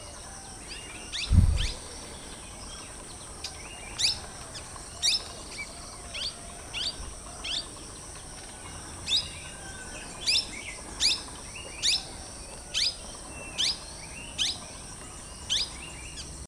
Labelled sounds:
Plum-headed Parakeet (Psittacula cyanocephala)
- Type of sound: call
- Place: Manipal, India
- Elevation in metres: 80
- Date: 2012-10-18 08:00